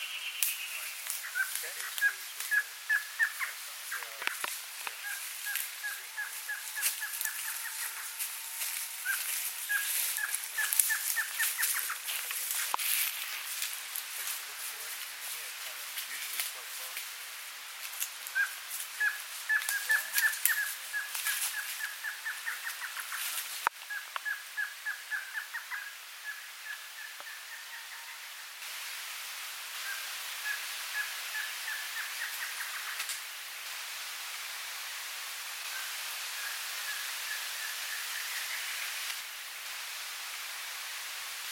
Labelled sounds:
Northern Slaty Antshrike (Thamnophilus punctatus)
- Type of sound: song
- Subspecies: punctatus
- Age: adult
- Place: Upper Takutu-Upper Essequibo, Guyana
- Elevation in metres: 90
- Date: 2020-01-27 9:10